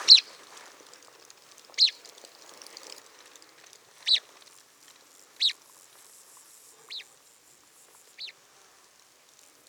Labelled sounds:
Richard's Pipit (Anthus richardi)
- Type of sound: flight call
- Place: Tsagaan Burgaasanii Hüryee, Zereg, Khovd, Mongolia
- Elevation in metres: 1100
- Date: 2022-09-02 17:30